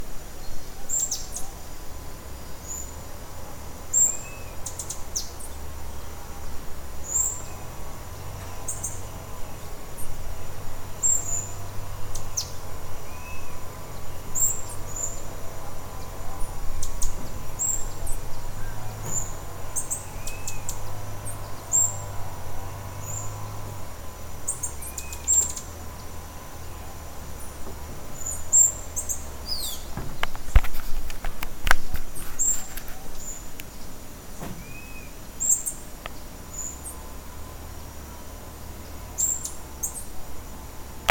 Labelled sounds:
Tawny-capped Euphonia (Euphonia anneae)
- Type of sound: call
- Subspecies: anneae
- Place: El Copal Reserve, Costa Rica
- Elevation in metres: 1000
- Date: 2020-03-11 11:30